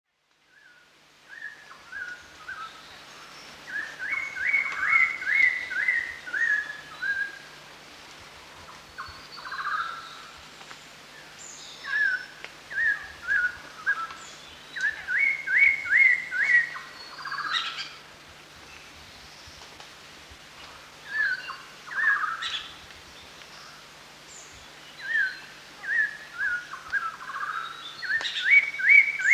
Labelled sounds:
Chestnut-hooded Laughingthrush (Pterorhinus treacheri)
- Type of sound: song
- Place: Mount Kinabalu, Sabah, Borneo, Malaysia
- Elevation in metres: 1700